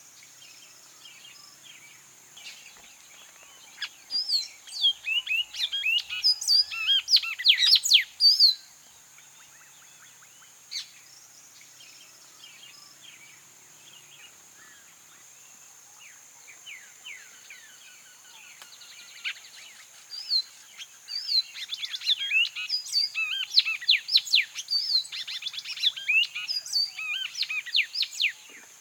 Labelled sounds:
Large-billed Seed Finch (Sporophila crassirostris)
- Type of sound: song
- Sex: male
- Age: adult
- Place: Beni Department, Bolivia
- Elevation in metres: 160
- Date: 2022-02-01 15:59
- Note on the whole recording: Used its own song to get it closer. Actually there was not much available